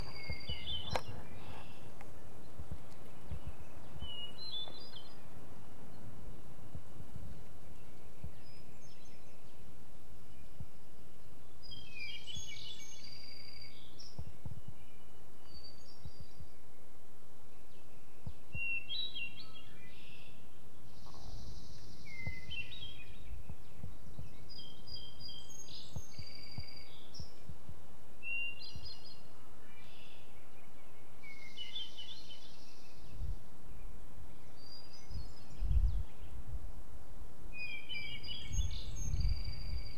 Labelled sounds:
Hermit Thrush (Catharus guttatus)
- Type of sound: song
- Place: Lot 42 (near Souris), Kings County, Prince Edward Island, Canada
- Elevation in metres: 40
- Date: 2020-05-01 05:53